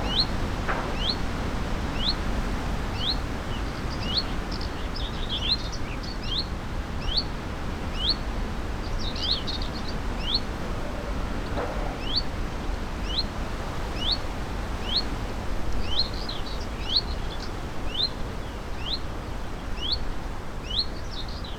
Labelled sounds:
Common Chiffchaff (Phylloscopus collybita)